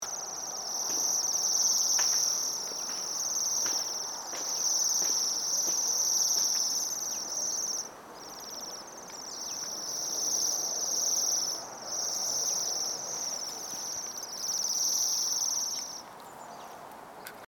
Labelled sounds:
Bohemian Waxwing (Bombycilla garrulus)
- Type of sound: song
- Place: Slovakia Dolný Kubín, Dolný Kubín, Žilina Region, Slovakia
- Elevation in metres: 10
- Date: 2013-02-13 13:30